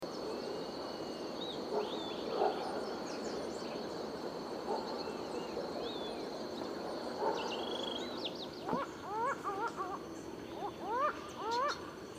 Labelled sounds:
Laughing Falcon (Herpetotheres cachinnans)
- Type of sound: song
- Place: Posada Turistica Kenisha, Martinica parte baja, Ibagué, Tolima, Colombia
- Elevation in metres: 1200
- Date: 2016-09-16 09:10